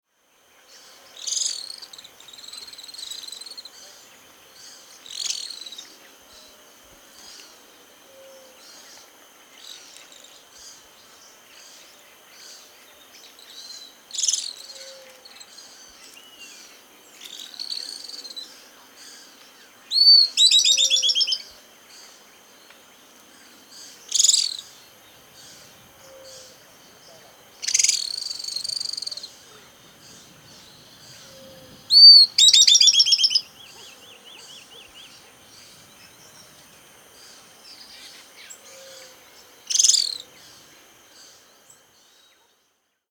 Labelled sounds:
Southern Beardless Tyrannulet (Camptostoma obsoletum)
- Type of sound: call, song, excited calls and song
- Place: Awala-Yalimapo, digue, French Guiana
- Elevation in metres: 2
- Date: 2010-09-11